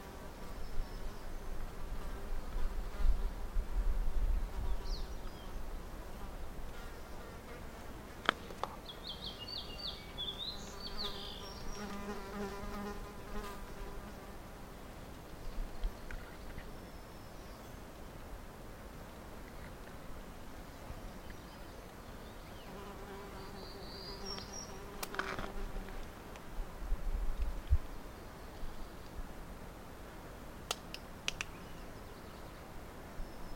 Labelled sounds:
Slate-colored Fox Sparrow (Passerella schistacea)
- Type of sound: song